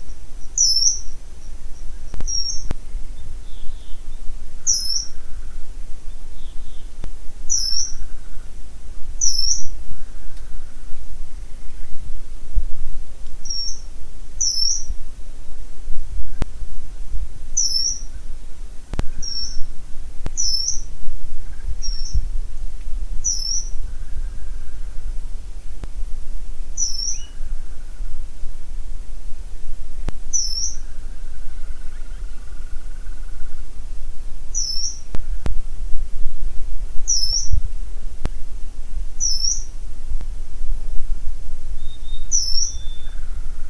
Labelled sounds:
Ochre-lored Flatbill (Tolmomyias flaviventris)
- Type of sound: song